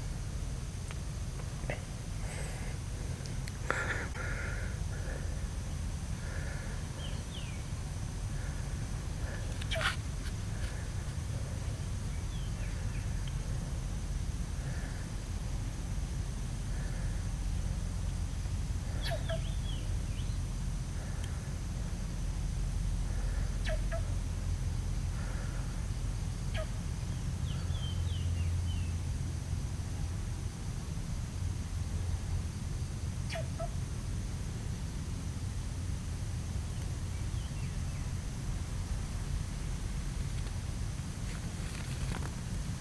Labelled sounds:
Philippine Coucal (Centropus viridis)